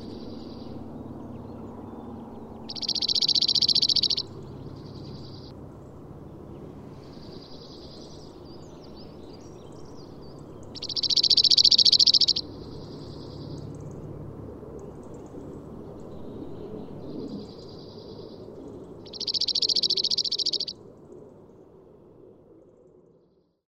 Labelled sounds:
Cirl Bunting (Emberiza cirlus)